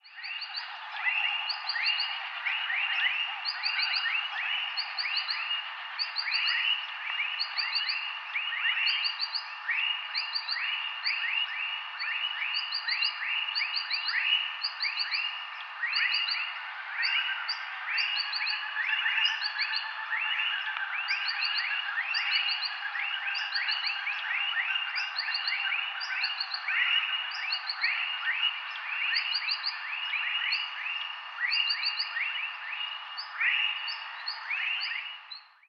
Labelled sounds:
Blue-faced Honeyeater (Entomyzon cyanotis)
- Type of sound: song
- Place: Hann River Roadhouse, Cape York, Queensland, Australia
- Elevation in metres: 80
- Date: 2013-07-20 06:30
- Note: Same recording as XC157205, but modified differently. Several birds singing at dawn. Recorded from inside our tent, at the campsite of Hann River Roadhouse, along the Peninsular Development Rd, Cape York. recording modified slightly: some low pass filtering (> 4000 Hz) to muffle the sound of White-throated Honeyeater in the front a bit; some high pass filtering (< 1000 Hz) to muffle the low tones of a generator. Habitat: dry tropical woodland